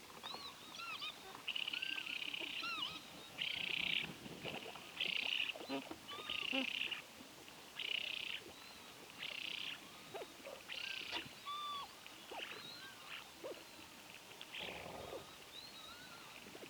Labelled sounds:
Eurasian Spoonbill (Platalea leucorodia)
- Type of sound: nocturnal flight call
- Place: Durgun, Khovd, Mongolia
- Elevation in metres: 1200
- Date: 2022-09-05 06:00